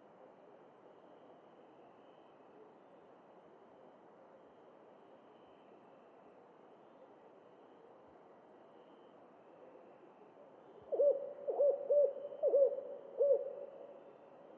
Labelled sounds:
Fulvous Owl (Strix fulvescens)
- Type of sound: song